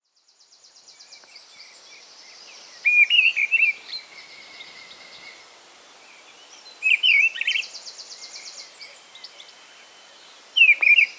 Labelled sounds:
Mistle Thrush (Turdus viscivorus)
- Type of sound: song
- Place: Castelmezzano, Potenza, Basilicata, Italy
- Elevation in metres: 650
- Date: 2016-05-16 06:30